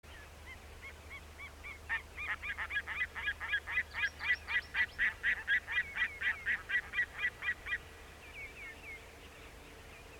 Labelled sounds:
Steller's Sea Eagle (Haliaeetus pelagicus)
- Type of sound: call-song, duet
- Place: Noglikskiy Rayon, Sakhalin Oblast, Russian Federation
- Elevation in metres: 10
- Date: 2018-07-19 08:00